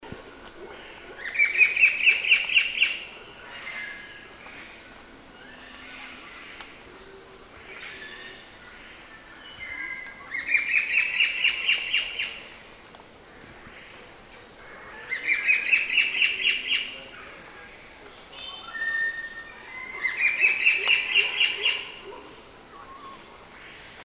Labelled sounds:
Black-capped Paradise Kingfisher (Tanysiptera nigriceps)
- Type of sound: song
- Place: Pokili Reserve, New Britain, Bismarck Archipelago, Papua New Guinea
- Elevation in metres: 10
- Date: 2008-07-19 10:00